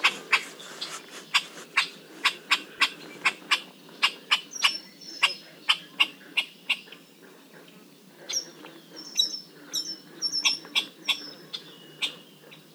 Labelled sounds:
Red-winged Blackbird (Agelaius phoeniceus)